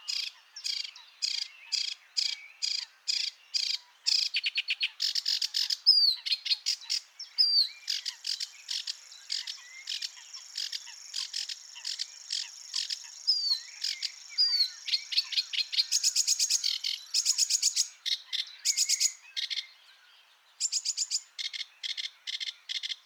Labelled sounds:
Sedge Warbler (Acrocephalus schoenobaenus)
- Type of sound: song